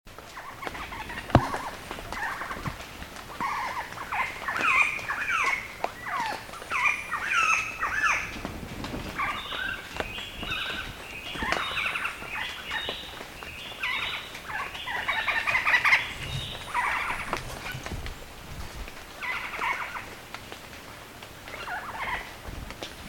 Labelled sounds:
Crested Quetzal (Pharomachrus antisianus)